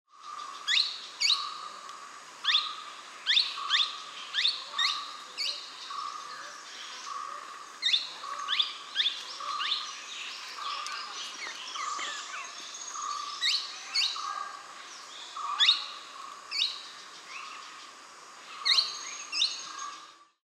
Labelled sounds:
Plum-headed Parakeet (Psittacula cyanocephala)
- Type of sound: call
- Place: Thekkady--Bamboo Grooves, Kumily Thekkady Road, Idukki County, Kerala, India
- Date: 2017-04-12 16:30